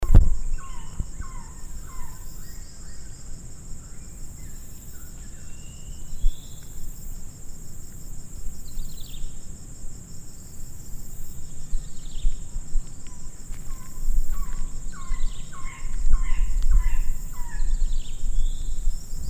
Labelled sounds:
Red-naped Trogon (Harpactes kasumba)
- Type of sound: song
- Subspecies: kasumba
- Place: Geragai, Kabupaten Tanjung Jabung Timur, Jambi, Indonesia
- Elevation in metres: 20
- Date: 2018-08-08 09:00
- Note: No edit. Habitat: peatswamp forest